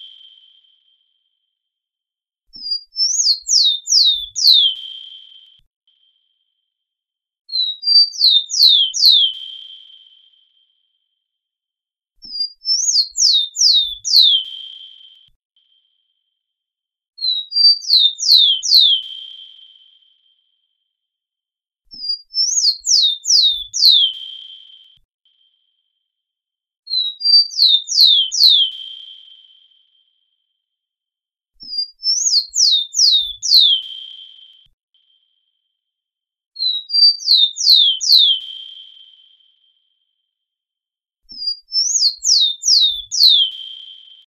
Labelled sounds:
Rufous-collared Sparrow (Zonotrichia capensis)